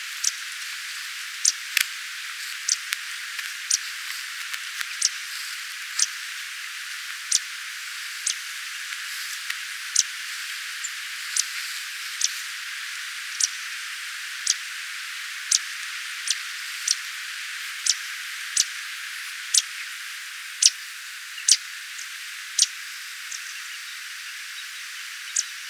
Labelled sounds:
African Pipit (Anthus cinnamomeus)
- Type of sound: call
- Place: Makangale Pond and marshes area, Micheweni, Pemba North Region, Tanzania
- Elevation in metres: 7
- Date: 2021-01-13 09:43